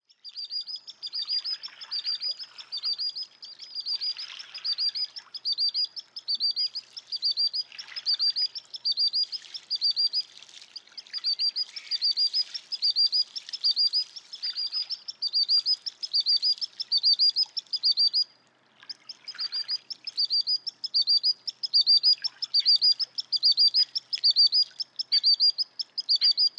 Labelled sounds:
Common Sandpiper (Actitis hypoleucos)
- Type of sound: song
- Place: Bådahällan, Umeå Municipality, Västerbotten County, Sweden
- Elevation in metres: 0
- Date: 2023-05-15 07:00
- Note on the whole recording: SNR 49dB (ISO/ITU)